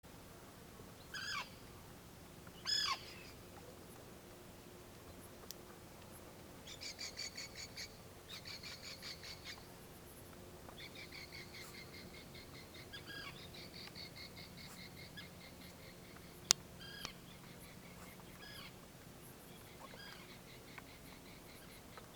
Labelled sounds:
Common Tern (Sterna hirundo)
- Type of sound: begging call, call
- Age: adult, juvenile
- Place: Vorotynsky District, Nizhny Novgorod Oblast, Russian Federation
- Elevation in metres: 60
- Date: 2020-08-03 07:30